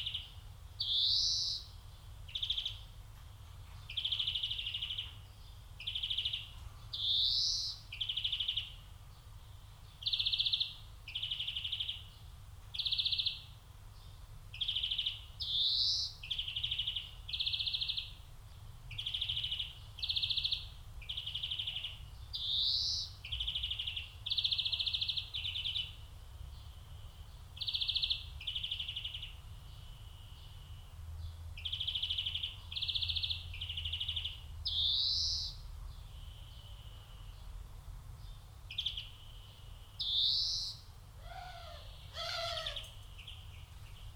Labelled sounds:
European Greenfinch (Chloris chloris)
- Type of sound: song